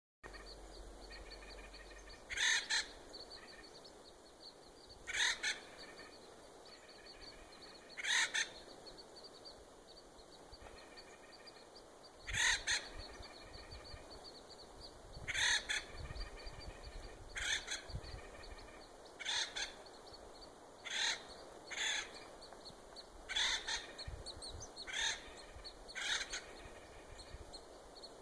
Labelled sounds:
Acorn Woodpecker (Melanerpes formicivorus)
- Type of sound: call
- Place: Silver City, Grant County, New Mexico, United States
- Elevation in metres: 2100
- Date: 2015-12-09 11:00